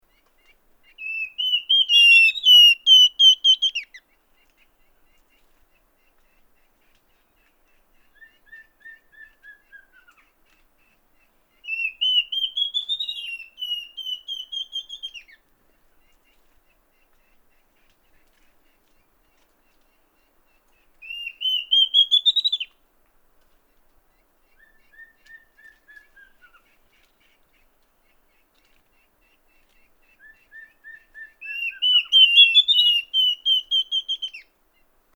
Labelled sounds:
Northern Chestnut-tailed Antbird (Sciaphylax castanea)
- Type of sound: song
- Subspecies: castanea
- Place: Tepui Trail, Cabañas Yankuam, Zamora-Chinchipe, Ecuador
- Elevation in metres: 1250
- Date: 2011-08-12 07:15